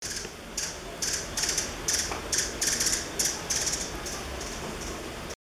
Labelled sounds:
Rufous-tailed Hummingbird (Amazilia tzacatl)
- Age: adult
- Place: Tuluá, Tuluá, Valle del Cauca, Colombia
- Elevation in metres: 974
- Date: 2022-05-29 09:30